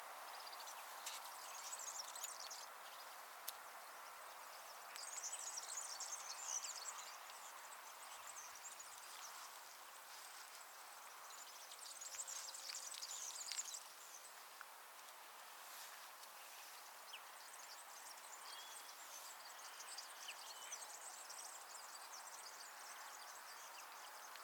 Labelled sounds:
European Serin (Serinus serinus)
- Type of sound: song
- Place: Tarragonès (near Cambrils), Tarragona, Catalunya, Spain
- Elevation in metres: 30
- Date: 2021-01-05 11:00
- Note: db amplified; high-pass filtered at 2kHz